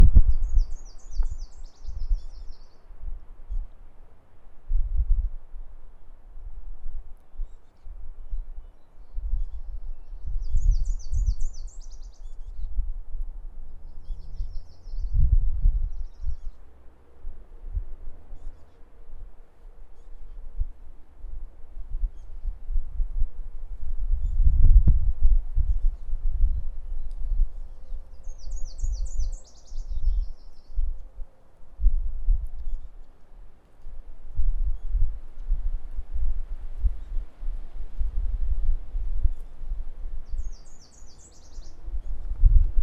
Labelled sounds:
Nashville Warbler (Leiothlypis ruficapilla)
- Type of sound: song
- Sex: male
- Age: adult
- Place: Trent University Nature Areas (near Peterborough), Peterborough County, Ontario, Canada
- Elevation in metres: 220
- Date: 2020-05-09 09:00